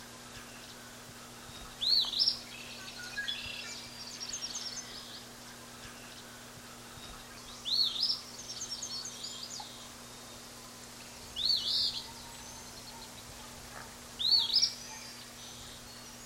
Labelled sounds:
Eastern Phoebe (Sayornis phoebe)
- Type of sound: song
- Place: 3 km south of Fishing Lake, SK, Canada
- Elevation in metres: 550
- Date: 2015-05-18 09:34